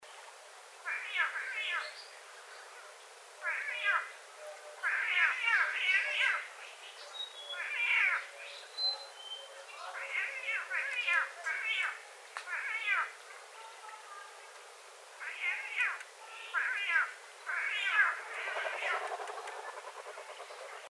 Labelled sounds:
Splendid Starling (Lamprotornis splendidus)
- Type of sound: call
- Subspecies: chrysonotis
- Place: Coagri, Quinhámel, Biombo, Guinea-Bissau
- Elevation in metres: 10
- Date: 2019-03-11 16:00